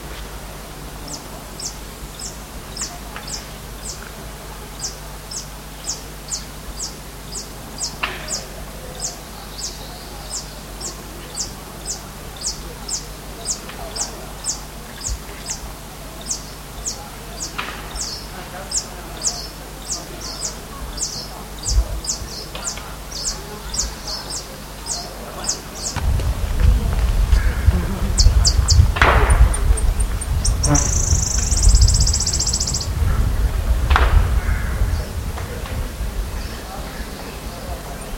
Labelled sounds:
Gansu Leaf Warbler (Phylloscopus kansuensis)
- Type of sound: song